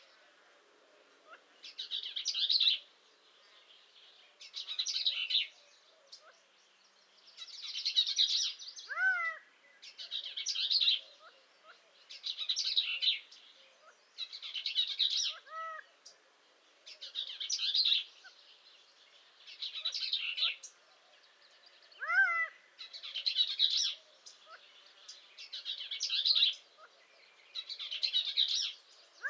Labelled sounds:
Gambel's Quail (Callipepla gambelii)